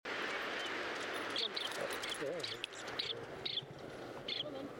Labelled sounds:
Baird's Sandpiper (Calidris bairdii)
- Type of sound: alarm call, flight call
- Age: juvenile
- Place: Dòrnach, Cataibh, Na Gàidhealtachd, Scotland, United Kingdom
- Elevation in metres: 0
- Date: 2020-09-14 11:30
- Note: First-winter alarm calling after being flushed by a dog